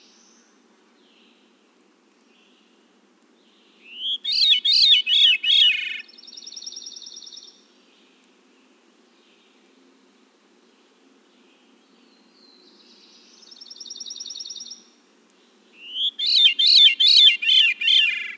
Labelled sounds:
Veery (Catharus fuscescens)
- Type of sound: song